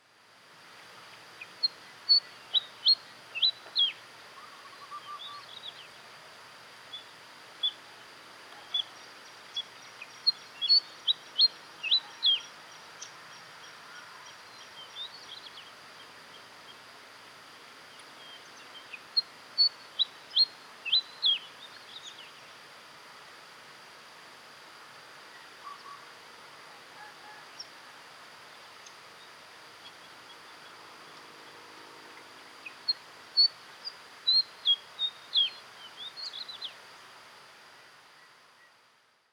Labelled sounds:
Malaysian Pied Fantail (Rhipidura javanica)
- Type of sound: song
- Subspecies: longicauda
- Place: Mekong channels, Sangthong district, Vientiane Prefecture, Laos
- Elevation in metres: 180
- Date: 2024-01-21 08:00